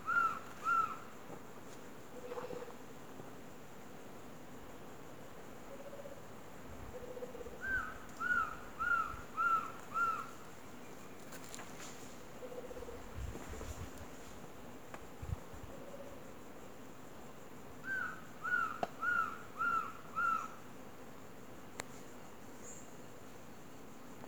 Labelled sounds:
Black-throated Trogon (Trogon rufus)
- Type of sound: song